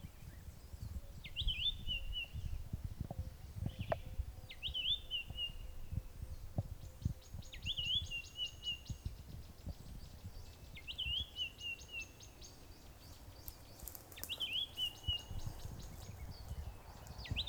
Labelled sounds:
White-browed Scrub Robin (Cercotrichas leucophrys)
- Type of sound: song